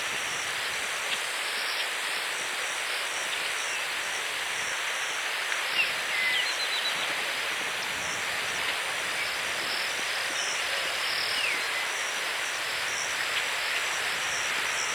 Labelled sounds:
Scarlet-headed Blackbird (Amblyramphus holosericeus)
- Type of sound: call, subsong
- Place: Reserva Biológica de Tobariti, Berjamin Aceval, Presidente Hayes, Paraguay
- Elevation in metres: 70
- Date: 1995-08-09 16:50